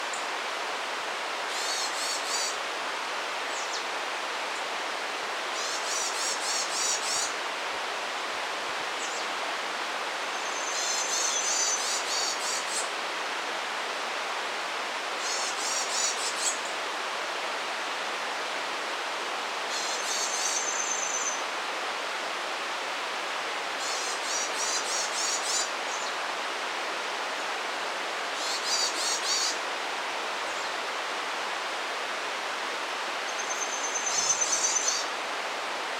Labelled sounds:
Varied Tit (Sittiparus varius)
- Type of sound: call
- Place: Hongcheon-gun, Gangwon-do, South Korea
- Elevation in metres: 800
- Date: 2021-05-26 11:42